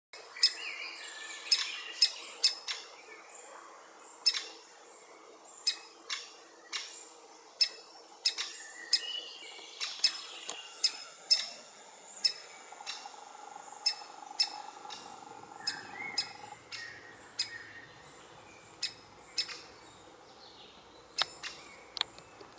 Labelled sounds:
Great Spotted Woodpecker (Dendrocopos major)
- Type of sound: call, duet
- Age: adult, nestling
- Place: Saarpfalz-Kreis (near Sankt Ingbert), Saarland, Germany
- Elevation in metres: 260
- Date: 2018-06-11 11:16
- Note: A nestling looks out of its nesting hole in a Black cherry (Prunus serotina) and utters kix calls alternating with an adult bird approaching with food